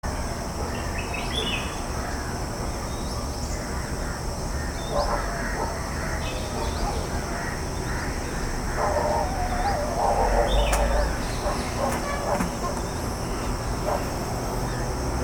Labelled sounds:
Green Sandpiper (Tringa ochropus)
- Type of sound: flight call
- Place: Bardez (near Calangute), North Goa, Goa, India
- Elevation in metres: 10
- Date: 2014-11-20 06:00